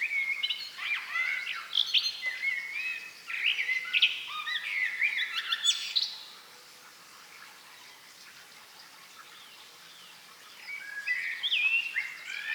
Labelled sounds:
Common Blackbird (Turdus merula)
- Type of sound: song